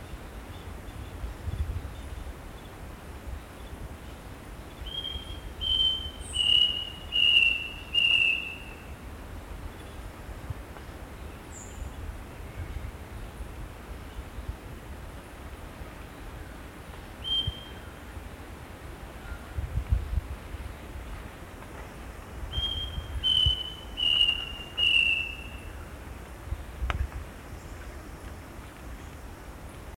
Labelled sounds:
Brush Cuckoo (Cacomantis variolosus)
- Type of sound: song